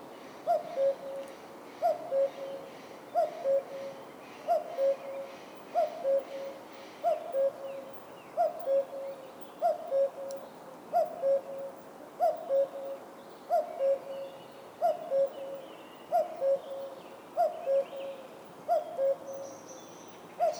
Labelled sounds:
Common Cuckoo (Cuculus canorus)
- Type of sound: song